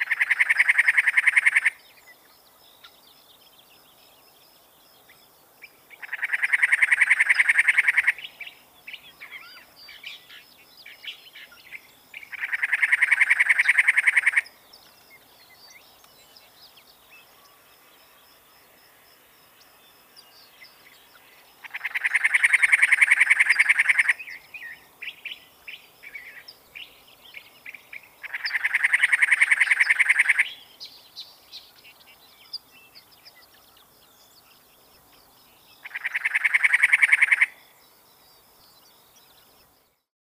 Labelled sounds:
Cactus Wren (Campylorhynchus brunneicapillus)
- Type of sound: song